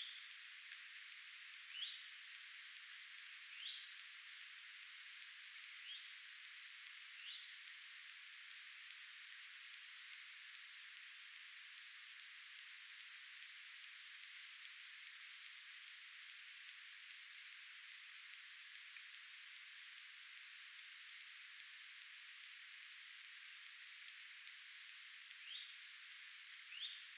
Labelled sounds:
Common Chiffchaff (Phylloscopus collybita)
- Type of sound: call